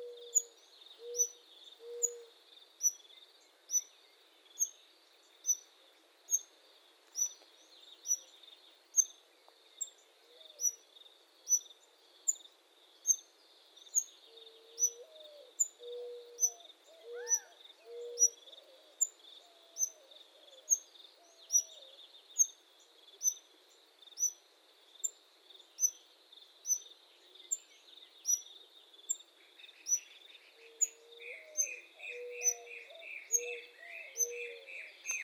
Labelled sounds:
Blue-throated Mountaingem (Lampornis clemenciae)
- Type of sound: song